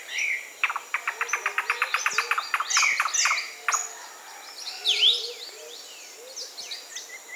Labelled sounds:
Yellow-billed Cuckoo (Coccyzus americanus)
- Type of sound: call
- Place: Mana Dulce, Cundinamarca, Colombia
- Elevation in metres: 380
- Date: 2020-04-15 07:00
- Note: same ind. as XC552706